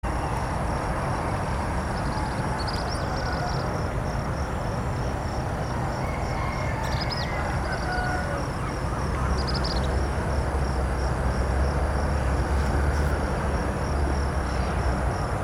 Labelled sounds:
Asian Palm Swift (Cypsiurus balasiensis)
- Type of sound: flight call
- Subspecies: infumatus
- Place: Tambon Hua Hin, Amphoe Hua Hin, Chang Wat Prachuap Khiri Khan, Thailand
- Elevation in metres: 10
- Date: 2016-01-20 10:00